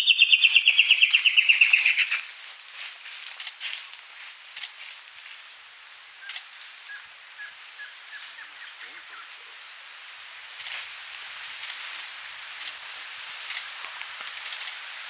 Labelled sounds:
White-bellied Antbird (Myrmeciza longipes)
- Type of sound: song